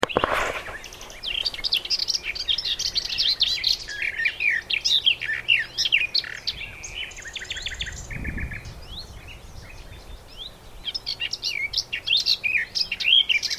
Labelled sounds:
Garden Warbler (Sylvia borin)
- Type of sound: song
- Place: IJmuiden, Velsen, Noord-Holland, Netherlands
- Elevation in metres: 0
- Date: 2011-05-25 10:00